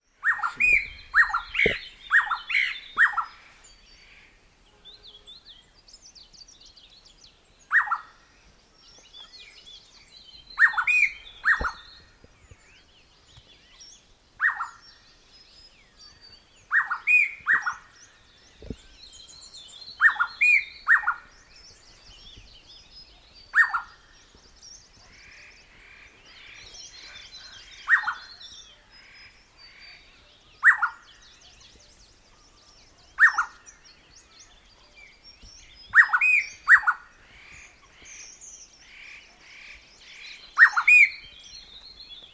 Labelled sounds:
Black-streaked Scimitar Babbler (Erythrogenys gravivox)
- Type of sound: song
- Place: Erlang, Sichuan, China
- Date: 2015-05-26 07:30
- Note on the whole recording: Bird singing from tall conifers. Feeding party nearby